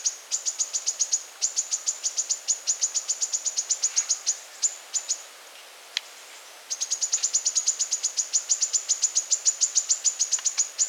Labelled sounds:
Mrs. Gould's Sunbird (Aethopyga gouldiae)
- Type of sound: call